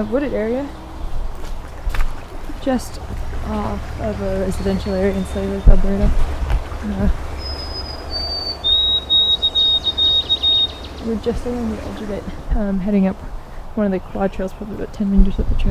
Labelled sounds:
White-throated Sparrow (Zonotrichia albicollis)
- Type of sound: song